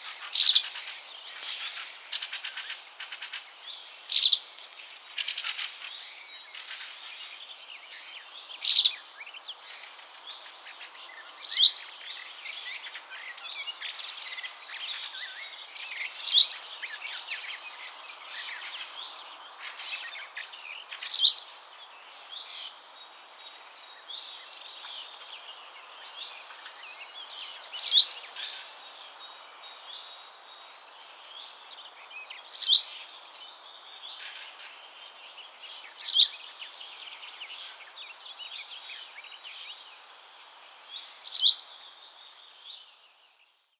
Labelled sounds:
White Wagtail (Motacilla alba)
- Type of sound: song